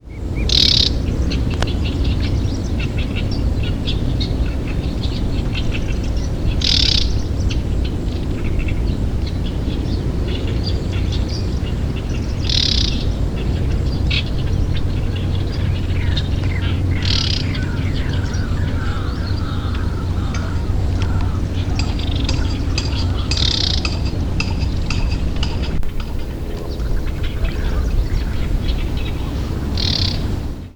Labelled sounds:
Oriental Reed Warbler (Acrocephalus orientalis)
- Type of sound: call, song
- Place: Rangsit, Amphoe Thanyaburi, Chang Wat Pathum Thani, Thailand
- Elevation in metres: 10
- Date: 1990-05-08